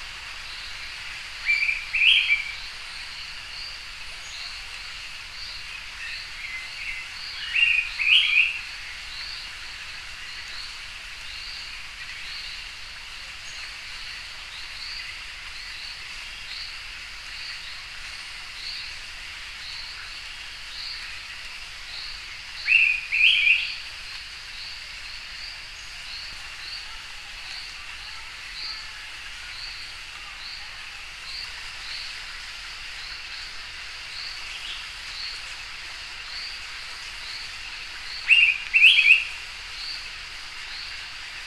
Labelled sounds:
Araripe Manakin (Antilophia bokermanni)
- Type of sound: song